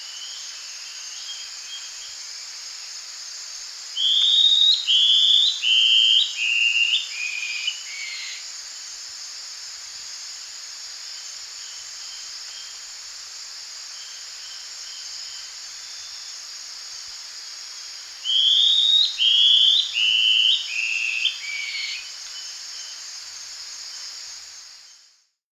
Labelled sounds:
White-throated Antbird (Oneillornis salvini)